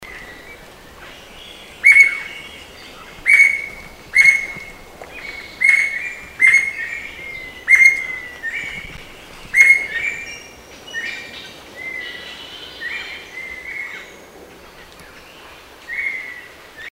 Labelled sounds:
Greater Necklaced Laughingthrush (Pterorhinus pectoralis)
- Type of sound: call
- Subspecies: pectoralis
- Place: Panbari Forest, Golaghat, Assam, India
- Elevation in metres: 100
- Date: 2012-11-25 11:00
- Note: Several birds seen in a large group moving through the canopy, after playback of XC116550